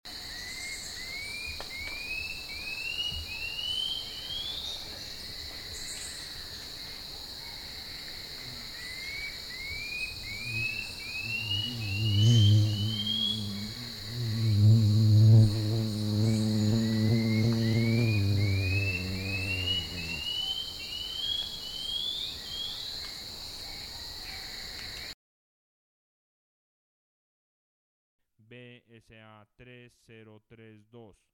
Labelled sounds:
Common Scale-backed Antbird (Willisornis poecilinotus)